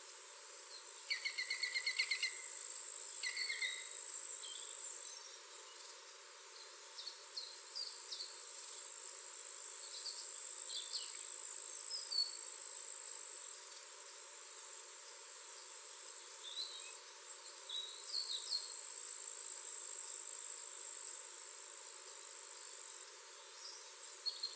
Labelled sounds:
European Robin (Erithacus rubecula)
- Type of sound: song